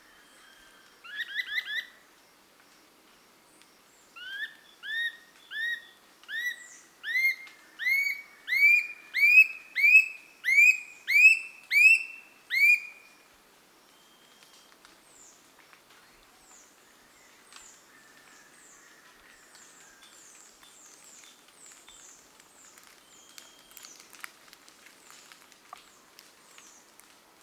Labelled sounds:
Grey-hooded Attila (Attila rufus)